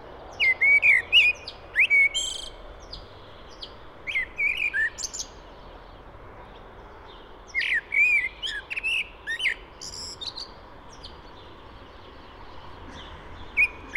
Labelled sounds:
Common Blackbird (Turdus merula)
- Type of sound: song